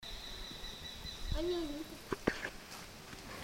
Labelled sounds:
Bat Falcon (Falco rufigularis)
- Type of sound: call
- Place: Parque Nacional La Muralla, Olancho, Honduras
- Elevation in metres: 900
- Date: 2015-09-17 12:30